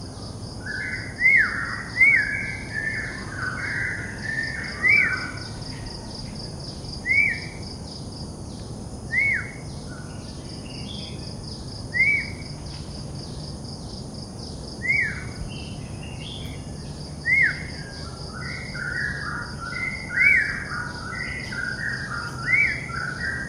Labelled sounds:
Greater Racket-tailed Drongo (Dicrurus paradiseus)
- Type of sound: call
- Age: adult
- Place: Dairy Farm Nature Park, Singapore
- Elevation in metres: 40
- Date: 2022-02-20 07:30